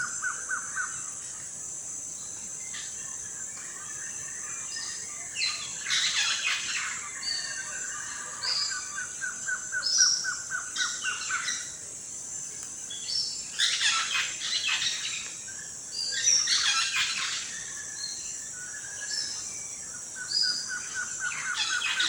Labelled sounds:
Brown-hooded Parrot (Pyrilia haematotis)
- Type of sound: song
- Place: Pipeline Road, Soberania National Park, Panama
- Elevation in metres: 70
- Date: 2020-06-02 06:57
- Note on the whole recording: A flock was perched above me at the top of the canopy. They flushed (0:53), flew, circled back, passed overhead (1:13), then flew away